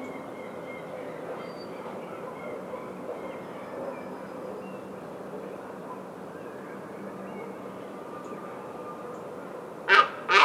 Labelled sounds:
Plain Chachalaca (Ortalis vetula)
- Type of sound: song